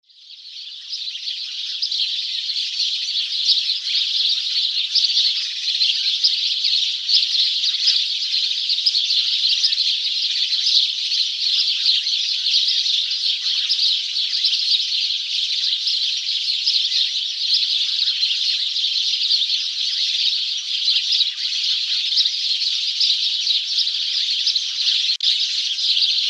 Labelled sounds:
House Sparrow (Passer domesticus)
- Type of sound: song
- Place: San Javier, Santa Fe, Argentina
- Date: 2006-12-15